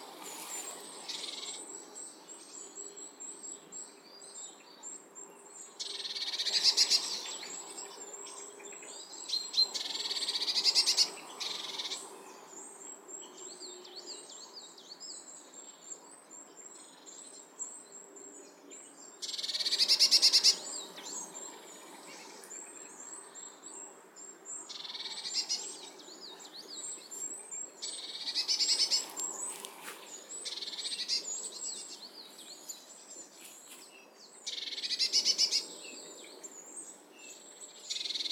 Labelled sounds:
Eurasian Blue Tit (Cyanistes caeruleus)
- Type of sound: alarm call